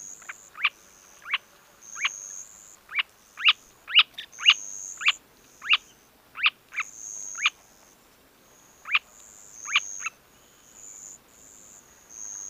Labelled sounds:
Semipalmated Plover (Charadrius semipalmatus)
- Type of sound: call